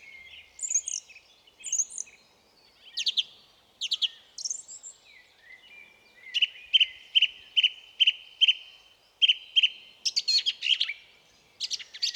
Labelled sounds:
Song Thrush (Turdus philomelos)
- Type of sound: song